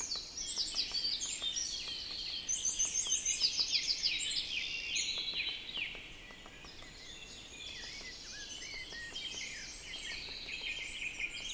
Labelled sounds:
Great Spotted Woodpecker (Dendrocopos major)